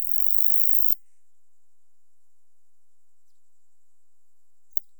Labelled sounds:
Greek Predatory Bush-cricket (Saga hellenica)
- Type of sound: calling song
- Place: Epirus, S of Aggelon Katafigi, 2-3 km NW Aspraggeli 14.VII.2023 loc 2, Greece
- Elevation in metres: 950
- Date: 2023-07-21 18:31